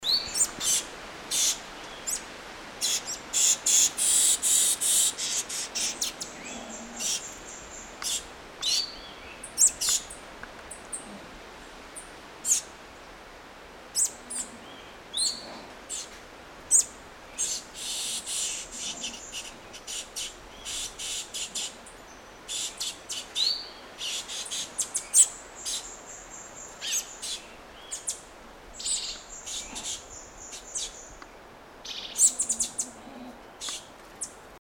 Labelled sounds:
Tooth-billed Tanager (Piranga lutea)
- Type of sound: begging call
- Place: Altos del Torreón, Altos de Cerro Azul, Panama
- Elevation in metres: 800
- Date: 2012-10-28 11:00
- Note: Young bird begging from its parents